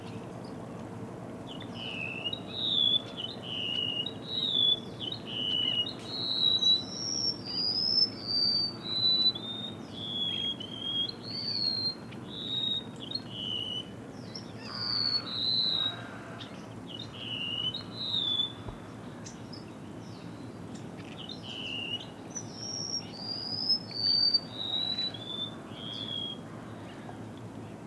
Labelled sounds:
Golden-bellied Gerygone (Gerygone sulphurea)
- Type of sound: song
- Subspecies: sulphurea
- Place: Bang Pu Mai, Samut Prakan, Thailand
- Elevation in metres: 0
- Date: 2018-04-27 11:48